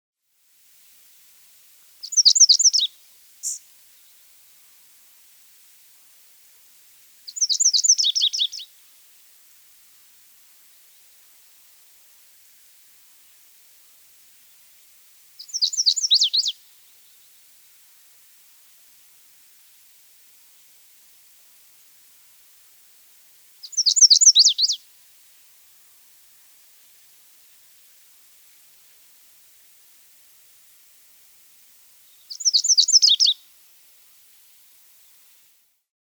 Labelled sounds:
Lazuli Bunting (Passerina amoena)
- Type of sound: call, song
- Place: Otay Mountain, near Dulzura, San Diego County, California, United States
- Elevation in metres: 1000
- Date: 2022-04-21 08:32